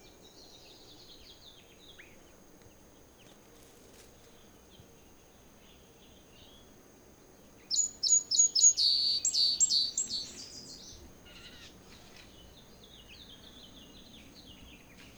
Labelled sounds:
Song Sparrow (Melospiza melodia)
- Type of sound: song